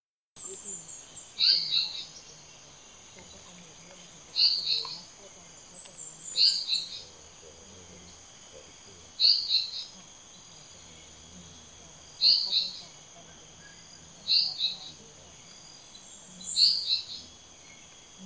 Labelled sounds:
Blyth's Paradise Flycatcher (Terpsiphone affinis)
- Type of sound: call
- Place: Tambon Phukhao Thong, Amphoe Sukhirin, Chang Wat Narathiwat, Thailand
- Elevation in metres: 180
- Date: 2021-04-08 07:30